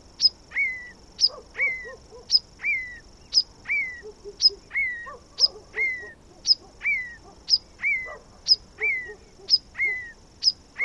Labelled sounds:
Blyth's Reed Warbler (Acrocephalus dumetorum)
- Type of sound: song